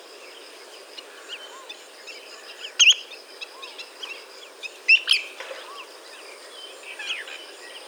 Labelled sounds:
Spotted Redshank (Tringa erythropus)
- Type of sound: flight call
- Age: adult
- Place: Mai Po NR, Hong Kong, China
- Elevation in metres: 5
- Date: 2020-04-27 09:30